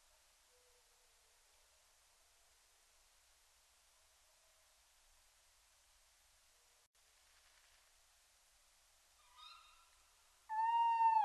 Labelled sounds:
Tawny Owl (Strix aluco)